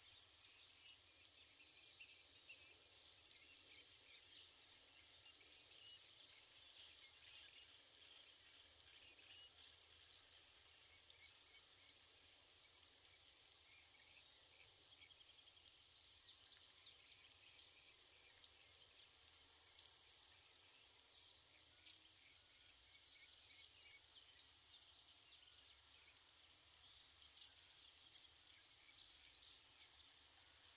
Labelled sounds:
American Bushtit (Psaltriparus minimus)
- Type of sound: call